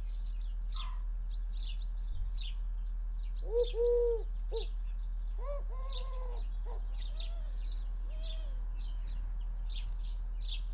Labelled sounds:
Eurasian Collared Dove (Streptopelia decaocto)